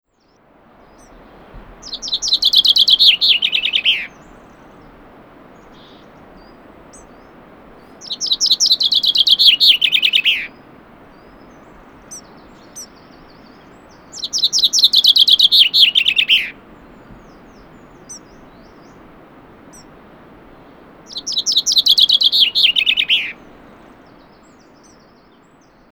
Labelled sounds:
Common Chaffinch (Fringilla coelebs)
- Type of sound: song
- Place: Asco, Haute-Corse, Corsica, France
- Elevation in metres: 1100
- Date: 2001-03-23 16:00